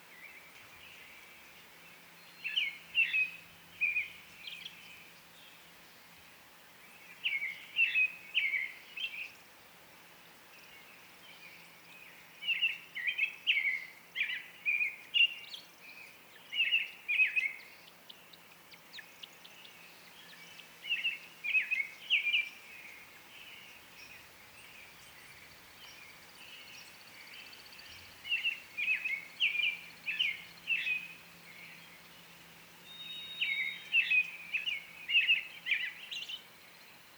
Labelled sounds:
American Robin (Turdus migratorius)
- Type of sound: song